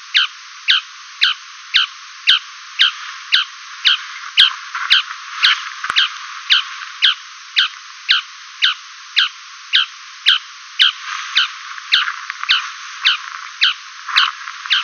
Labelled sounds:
Neblina Tapaculo (Scytalopus altirostris)
- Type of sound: call